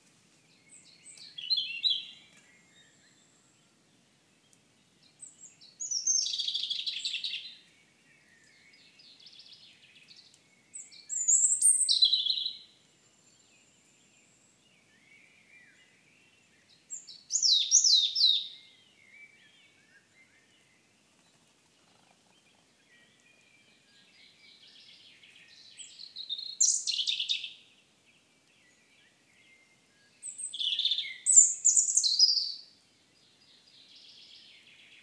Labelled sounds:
European Robin (Erithacus rubecula)
- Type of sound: song